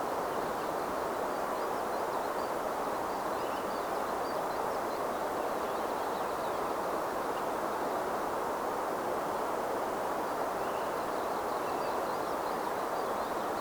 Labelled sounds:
Siberian Rubythroat (Calliope calliope)
- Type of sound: song